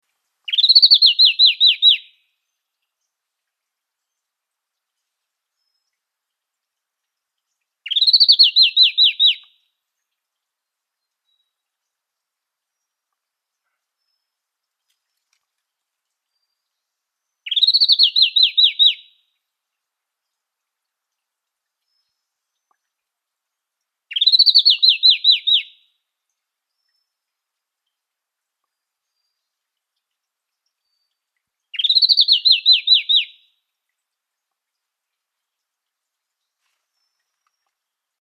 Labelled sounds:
Pale-throated Wren-Babbler (Spelaeornis kinneari)
- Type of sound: song
- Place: Mount Fansipan, Sa Pa, Vietnam
- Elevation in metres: 2200
- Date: 2010-03-27